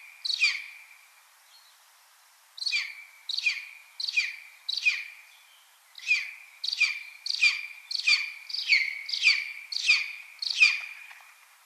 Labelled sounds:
Lesser Spotted Eagle (Clanga pomarina)
- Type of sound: call